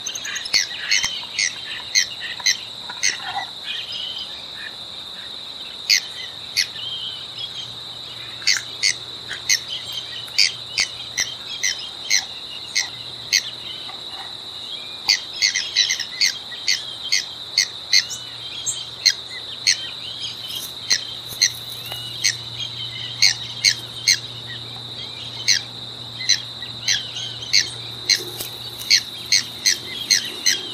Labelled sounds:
Yellow-chinned Spinetail (Certhiaxis cinnamomeus)
- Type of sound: alarm call
- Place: Setor Samambaia, mata seca, perto da UFG-Agronomia, Goiânia-Goiás, Brazil
- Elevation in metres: 750
- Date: 2019-06-18 8:46